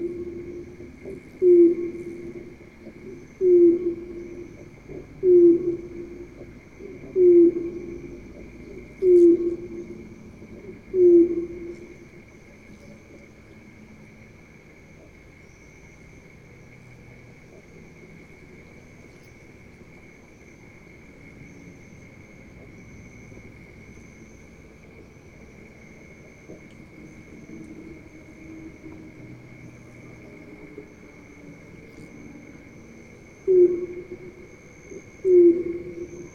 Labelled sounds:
Japanese Night Heron (Gorsachius goisagi)
- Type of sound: song